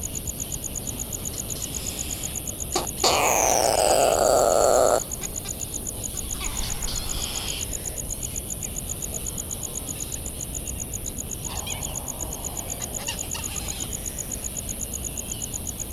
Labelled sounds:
Bonin Petrel (Pterodroma hypoleuca)